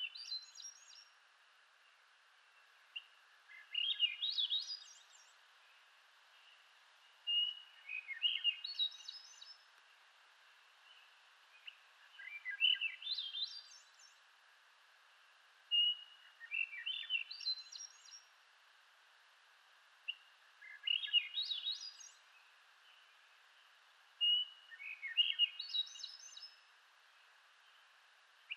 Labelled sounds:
Swainson's Thrush (Catharus ustulatus)